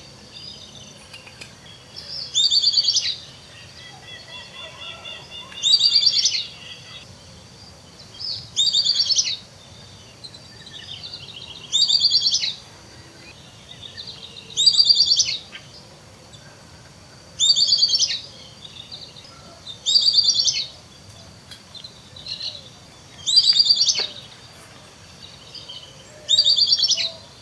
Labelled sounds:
Southern Beardless Tyrannulet (Camptostoma obsoletum)
- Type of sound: song